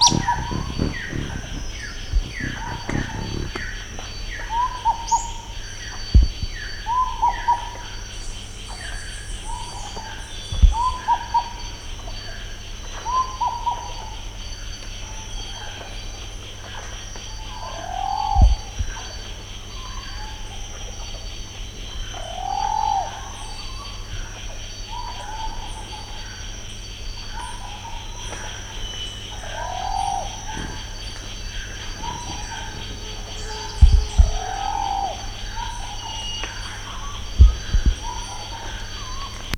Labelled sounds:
Dusky Pigeon (Patagioenas goodsoni)
- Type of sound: call